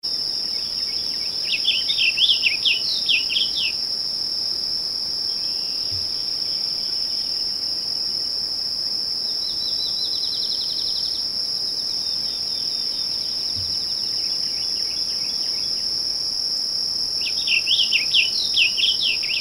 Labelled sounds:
Blue Grosbeak (Passerina caerulea)
- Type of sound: song
- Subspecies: caerulea
- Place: Seven Islands Wildlife Refuge, Knoxville, Tennessee, United States
- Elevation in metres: 100
- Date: 2010-05-30 10:15
- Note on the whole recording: Juvenile male